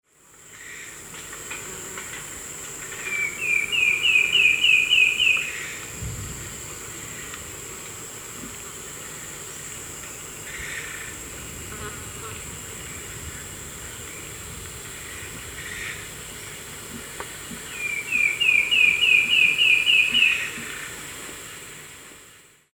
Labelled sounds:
Sooty Antbird (Percnostola fortis)
- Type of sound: song
- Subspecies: fortis
- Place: Napo: Campococha area, Ecuador
- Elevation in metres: 640
- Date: 1995-12-27 13:15